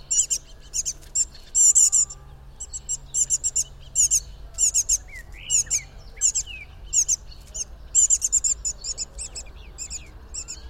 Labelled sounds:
Bronzed Cowbird (Molothrus aeneus)